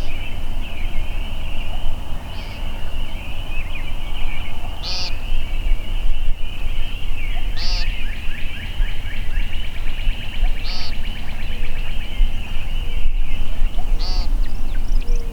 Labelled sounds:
American Woodcock (Scolopax minor)